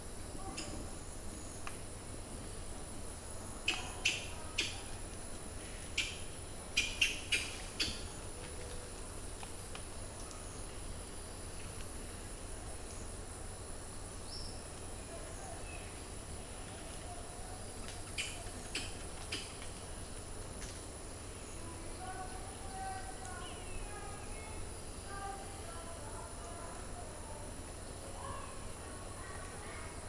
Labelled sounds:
White-necked Coucal (Centropus ateralbus)
- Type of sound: alarm call
- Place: Walindi Plantation Resort, West New Britain Province, Papua New Guinea
- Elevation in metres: 0
- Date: 2015-04-14 17:00
- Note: in garden area of resort in sub-canopy on interior lateral branches